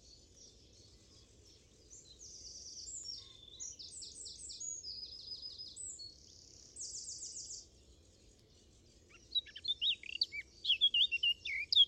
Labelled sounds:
Eurasian Blackcap (Sylvia atricapilla)
- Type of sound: song